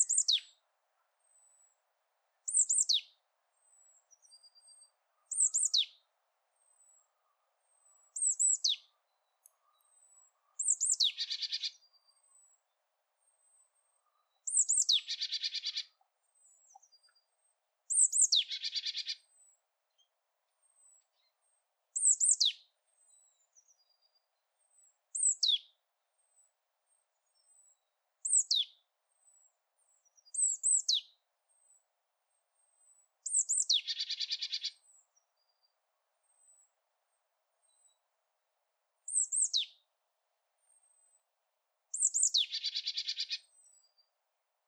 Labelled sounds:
Marsh Tit (Poecile palustris)
- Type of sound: call